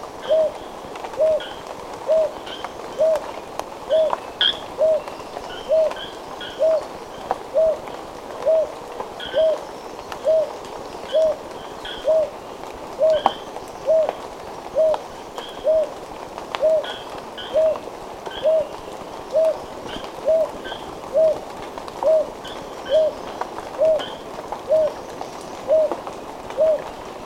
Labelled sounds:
Bronze Ground Dove (Pampusana beccarii)
- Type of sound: song